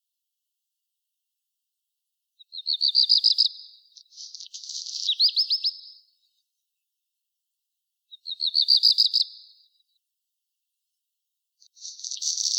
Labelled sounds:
Black Redstart (Phoenicurus ochruros)
- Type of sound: song